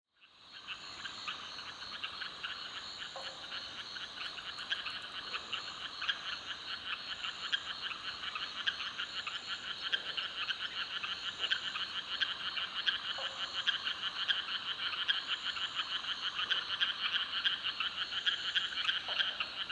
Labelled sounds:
Broad-palmed Frog (Litoria latopalmata)
- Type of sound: advertisement call
- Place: Wollemi, Lithgow City Council, New South Wales, Australia
- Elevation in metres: 340
- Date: 2013-12-28 21:30